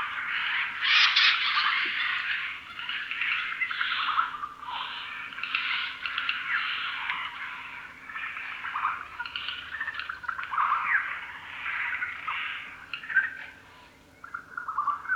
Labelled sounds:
Eurasian Jay (Garrulus glandarius)
- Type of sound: song